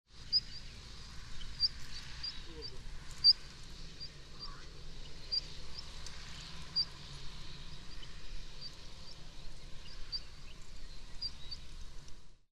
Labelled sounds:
Three-banded Plover (Charadrius tricollaris)
- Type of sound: call
- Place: Lake Mburo National Park, Kiruhura, Western Region, Uganda
- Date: 2022-07-02 08:00
- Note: Calls in flight of two birds